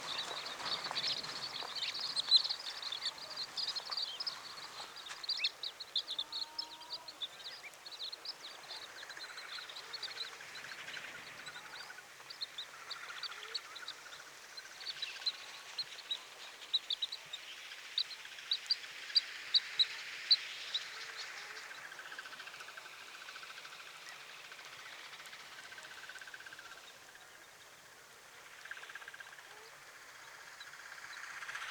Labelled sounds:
Little Stint (Calidris minuta)
- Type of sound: flight call
- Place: Ögiy, Ulziit, Arkhangai, Mongolia
- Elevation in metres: 1300
- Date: 2022-09-09 08:00